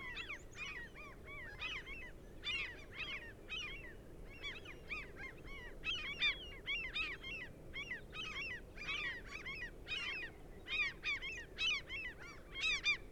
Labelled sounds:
Common Gull (Larus canus)
- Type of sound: flight call